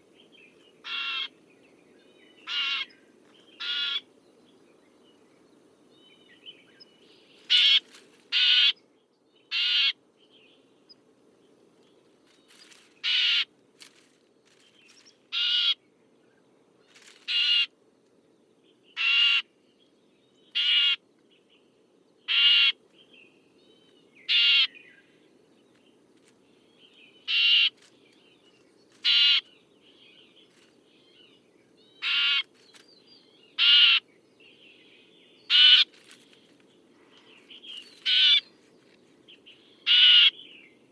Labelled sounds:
Chinese Grassbird (Graminicola striatus)